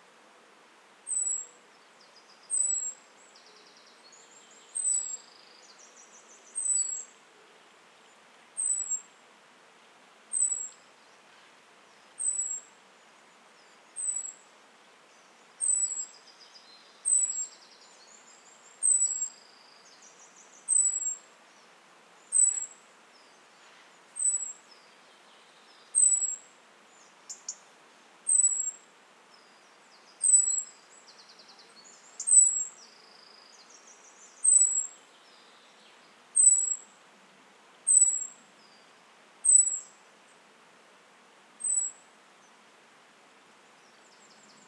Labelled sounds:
European Robin (Erithacus rubecula)
- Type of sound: alarm call